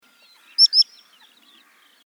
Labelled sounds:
Common Sandpiper (Actitis hypoleucos)
- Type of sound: flight call
- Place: De Blankaart, Diksmuide, West-Vlaanderen, Belgium
- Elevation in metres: 0
- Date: 2019-04-29